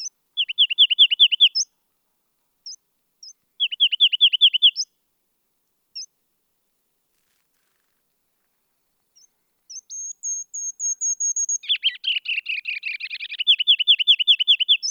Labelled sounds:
Ruby-crowned Kinglet (Corthylio calendula)